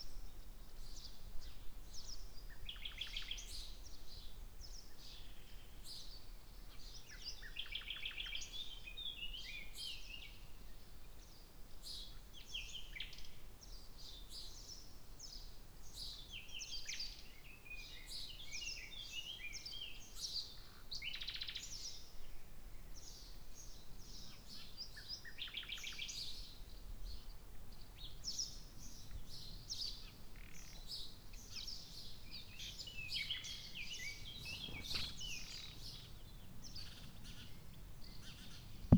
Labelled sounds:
Common Nightingale (Luscinia megarhynchos)
- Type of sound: song